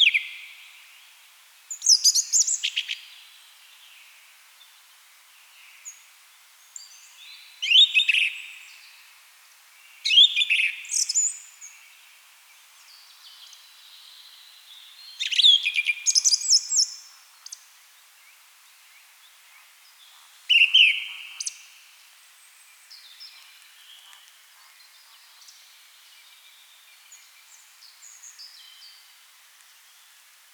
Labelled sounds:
Song Thrush (Turdus philomelos)
- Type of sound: song